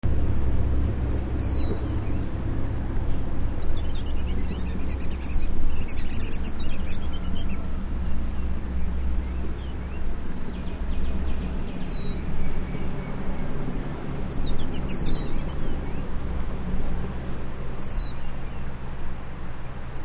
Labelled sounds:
Amazilia Hummingbird (Amazilis amazilia)
- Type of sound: song
- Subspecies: alticola
- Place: 4km S Vilcabamba, Ecuador
- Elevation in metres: 1600
- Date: 2008-04-05 09:45